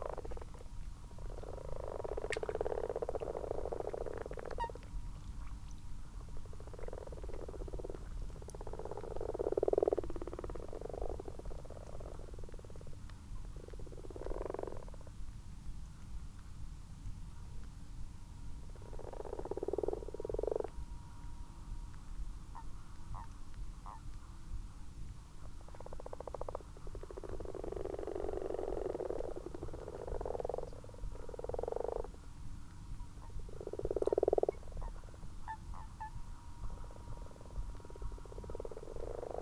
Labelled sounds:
Common Frog (Rana temporaria)
- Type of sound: advertisement call